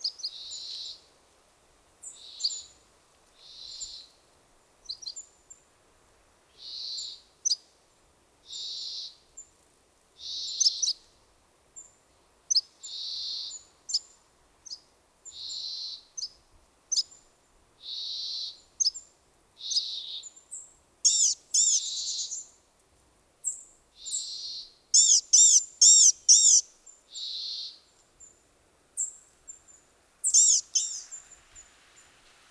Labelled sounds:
Blue-grey Gnatcatcher (Polioptila caerulea)